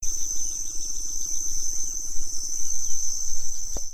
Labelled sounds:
Paint-billed Crake (Neocrex erythrops)
- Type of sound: call
- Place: Requena: sendero a Contamanía, Peru
- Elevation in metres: 100
- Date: 2014-09-22 08:45
- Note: "Purring" call. I missed the beginning of the purr, catching only the tail end. Same individual as XC196450. Recorded after playback of songs of both Neocrex erythrops and (previously) Laterallus fasciatus. The previous day, I flushed a crake at this location that I identified in the field as Neocrex erythrops on the basis of bright red legs, black-and-white barred flanks, yellow on the distal portion of the bill, olive-gray to gray back and head with darker underparts, and size and bill length too small for Pardirallus. Habitat was seasonally flooded (currently dry) watermelon field well overgrown with 50-100 cm grass and forbs on high restinga. A mostly-dry lakebed with some standing water was ~100 meters away. Sky: overcast